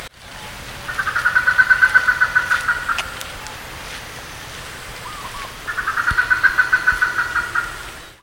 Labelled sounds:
Germain's Peacock-Pheasant (Polyplectron germaini)
- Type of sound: call
- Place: Cát Tiên National Park, Vietnam
- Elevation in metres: 140
- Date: 2017-03-15 09:00